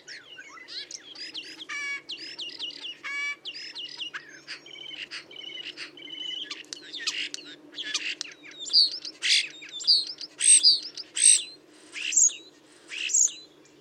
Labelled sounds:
Common Starling (Sturnus vulgaris)
- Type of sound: song